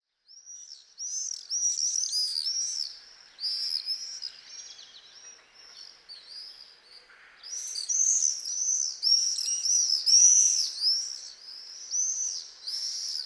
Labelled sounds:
Common Swift (Apus apus)
- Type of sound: call, flight call
- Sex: female, male
- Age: adult
- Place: La Moraña (near Arévalo), Ávila, Castilla y León, Spain
- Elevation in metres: 800
- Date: 2021-06-25 21:30
- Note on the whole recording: Flock of swifts banging above plaza de La Villa (Arévalo), next to nesting sites (churchs, olds buildings...)